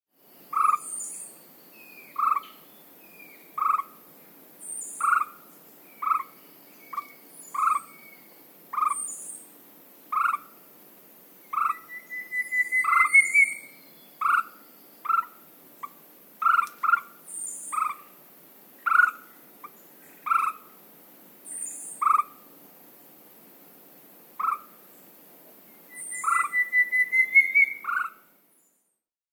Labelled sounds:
Rufous-tailed Antthrush (Chamaeza ruficauda)
- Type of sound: call, song
- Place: Monteiro Lobato, São Paulo, Brazil
- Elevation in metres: 1400
- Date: 2012-04-15 10:00